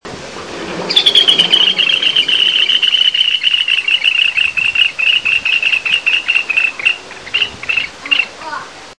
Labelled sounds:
Russet-crowned Crake (Rufirallus viridis)
- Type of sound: song
- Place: Paramaribo-West, Suriname
- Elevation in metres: 5
- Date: 1984-09-26